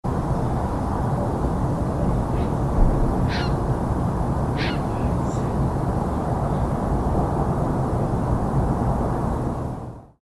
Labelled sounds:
Common Snipe (Gallinago gallinago)
- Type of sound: nocturnal flight call
- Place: Helsinki, Helsinki, Uusimaa, Finland
- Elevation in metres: 40
- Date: 2020-09-26 20:34